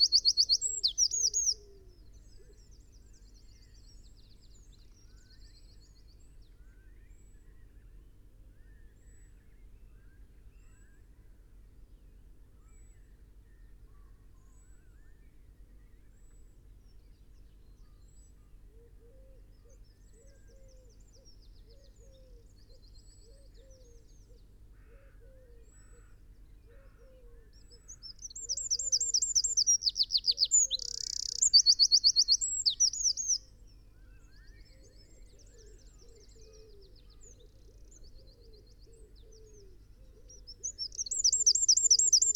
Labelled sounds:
Eurasian Wren (Troglodytes troglodytes)
- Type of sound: song